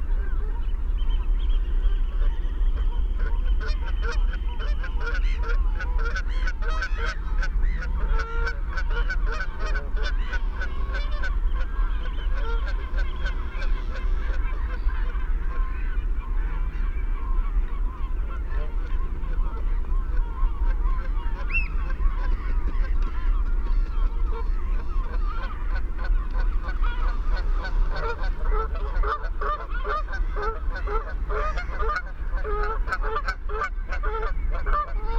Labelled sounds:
Canada Goose (Branta canadensis)
- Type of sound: call